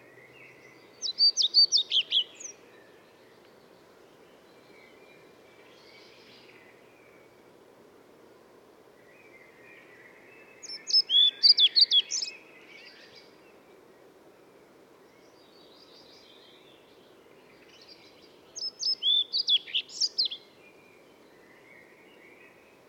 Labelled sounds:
European Pied Flycatcher (Ficedula hypoleuca)
- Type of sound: song